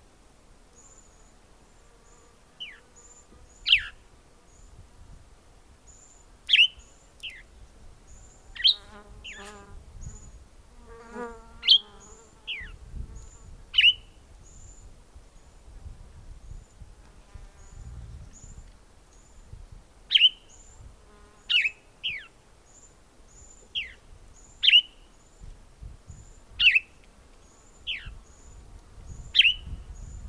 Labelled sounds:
Grey Vireo (Vireo vicinior)